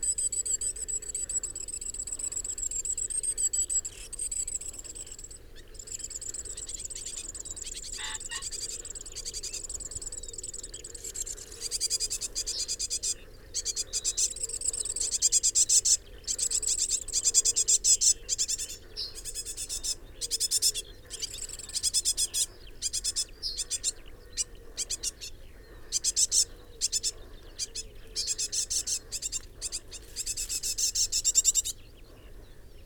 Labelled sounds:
Great Tit (Parus major)